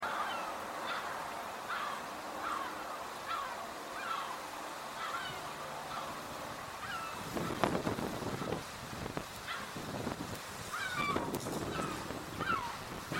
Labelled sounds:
Yellow-legged Gull (Larus michahellis)
- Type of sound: flight call
- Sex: female, male
- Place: Colina do Sagrado Coração de Jesus, São Vicente (near Braga), Braga, Braga, Portugal
- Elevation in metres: 240
- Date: 2023-03-29 11:44